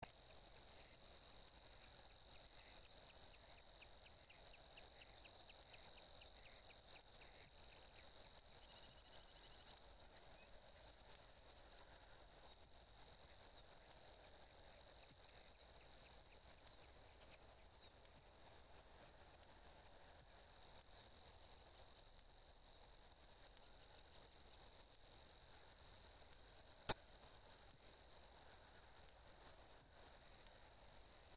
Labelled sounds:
Savi's Warbler (Locustella luscinioides)
- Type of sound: song
- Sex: male
- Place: Nyköping, Svanviken, Sweden
- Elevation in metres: 0
- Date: 2021-05-14 22:38
- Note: It was raining during the recording